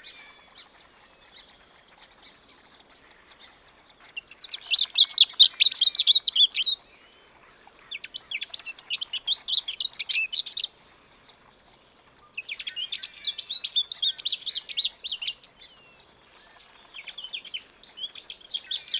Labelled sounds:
American Goldfinch (Spinus tristis)
- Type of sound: song